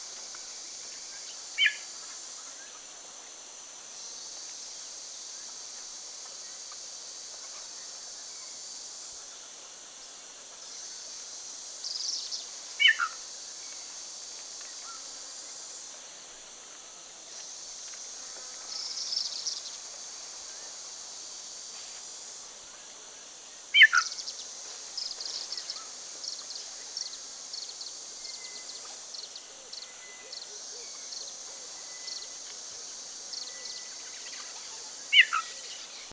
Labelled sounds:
Lesser Swamp Warbler (Acrocephalus gracilirostris)